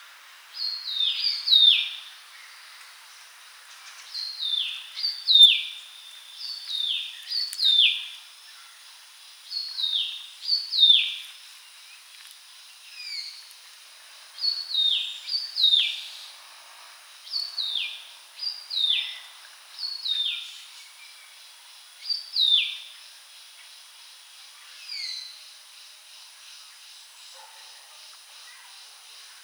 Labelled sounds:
Buff-breasted Babbler (Pellorneum tickelli)
- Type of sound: song
- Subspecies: tickelli
- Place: Bukit Fraser, Raub, Pahang, Malaysia
- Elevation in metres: 1300
- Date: 2019-06-23 14:00